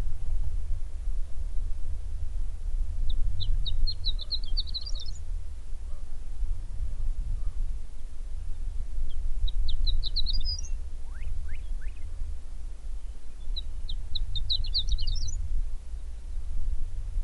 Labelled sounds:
Horned Lark (Eremophila alpestris)
- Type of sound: song